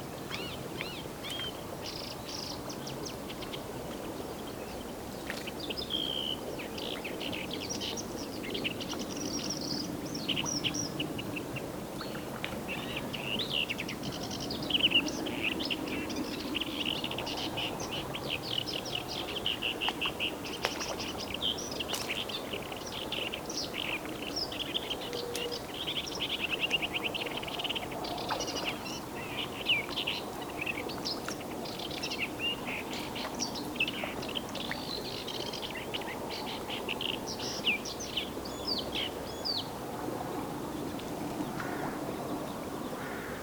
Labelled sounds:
Paddyfield Warbler (Acrocephalus agricola)
- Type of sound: song